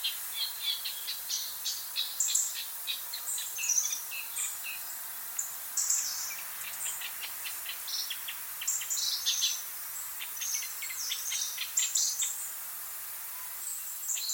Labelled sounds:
Eurasian Reed Warbler (Acrocephalus scirpaceus)
- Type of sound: song